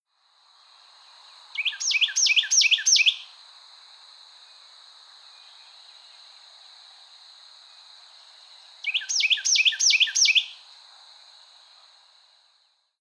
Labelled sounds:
Carolina Wren (Thryothorus ludovicianus)
- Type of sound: song
- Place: Plauche camp, Plaucheville, Avoyelles Parish, Louisiana, United States
- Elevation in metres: 10
- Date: 2017-04-01 08:00